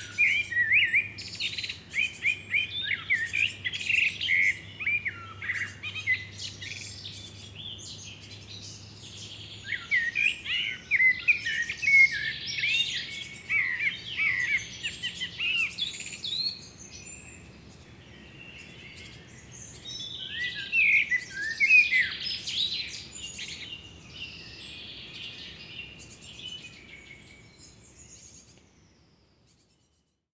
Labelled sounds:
Common Blackbird (Turdus merula)
- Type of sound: song